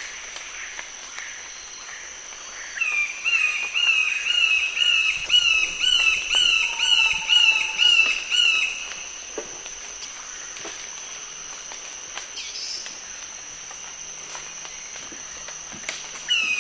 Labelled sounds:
Checker-throated Woodpecker (Chrysophlegma mentale)
- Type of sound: song